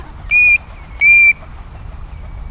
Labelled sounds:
European Golden Plover (Pluvialis apricaria)
- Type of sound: flight call
- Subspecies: altifrons
- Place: Grimsnes, Iceland
- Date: 2015-06-12